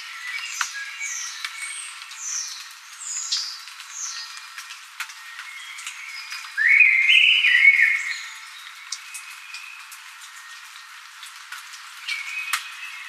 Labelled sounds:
Common Blackbird (Turdus merula)
- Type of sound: song